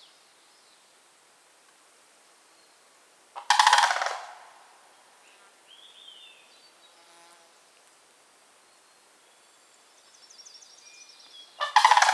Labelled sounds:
Sandhill Crane (Antigone canadensis)
- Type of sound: call